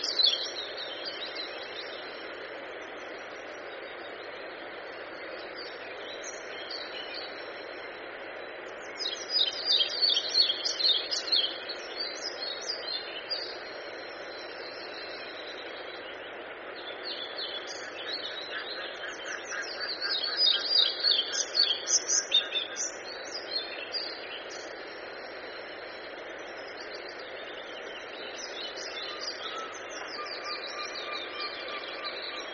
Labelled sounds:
European Pied Flycatcher (Ficedula hypoleuca)
- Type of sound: song